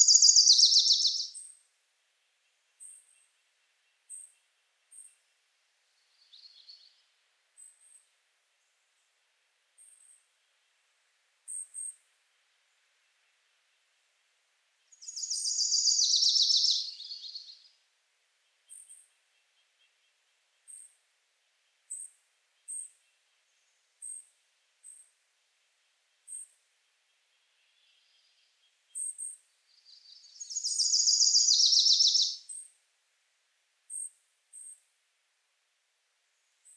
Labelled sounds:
Nashville Warbler (Leiothlypis ruficapilla)
- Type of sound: song